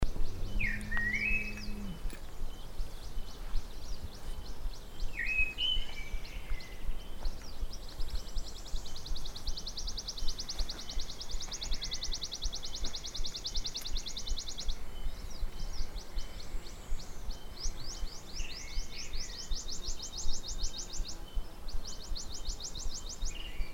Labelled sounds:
Chinese Thrush (Turdus mupinensis)
- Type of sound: song
- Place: Guancen Mountains in Wuzhai, Xinzhou Shi, Shanxi Sheng, China
- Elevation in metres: 2300
- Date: 2022-06-17 07:30